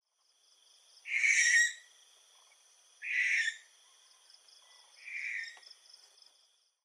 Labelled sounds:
Eastern Barn Owl (Tyto javanica)
- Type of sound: nocturnal flight call
- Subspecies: javanica
- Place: Tanjung Karang, Selangor, Malaysia
- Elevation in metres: 0
- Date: 2021-03-06 05:30